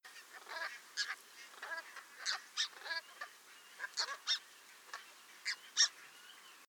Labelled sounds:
Red-breasted Goose (Branta ruficollis)
- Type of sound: call
- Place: Buren, Ameland, Friesland, Netherlands
- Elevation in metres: 0
- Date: 2021-04-16 11:55